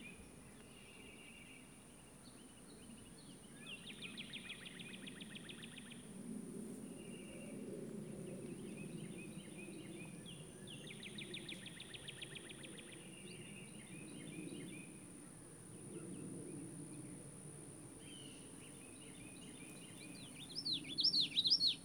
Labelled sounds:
Common Yellowthroat (Geothlypis trichas)
- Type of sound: song